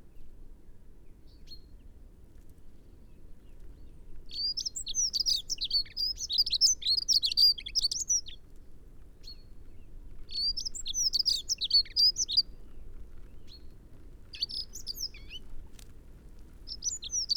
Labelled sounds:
Dunnock (Prunella modularis)
- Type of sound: song